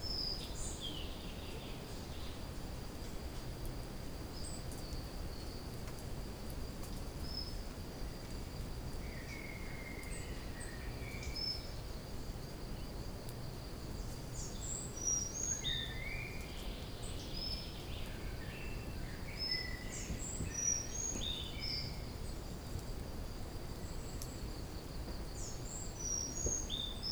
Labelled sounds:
Collared Flycatcher (Ficedula albicollis)